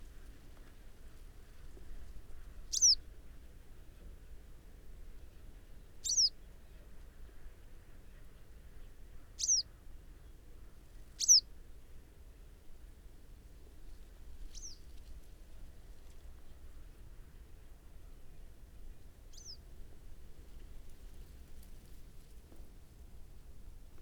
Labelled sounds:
Western Yellow Wagtail (Motacilla flava)
- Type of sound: call, flight call
- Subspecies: flavissima
- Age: adult
- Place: Ryedale District (near West Lutton), North Yorkshire, England, United Kingdom
- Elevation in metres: 110
- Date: 2020-07-29 06:44